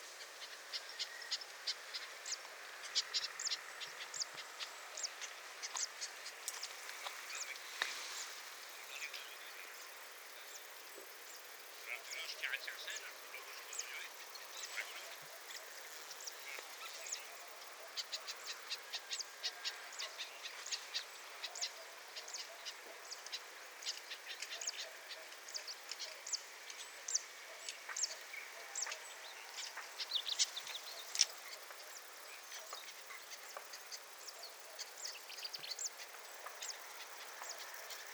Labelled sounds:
Garden Warbler (Sylvia borin)
- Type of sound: call
- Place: Marck, Pas-de-Calais, Hauts-de-France, France
- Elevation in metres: 0
- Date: 2021-09-05 07:00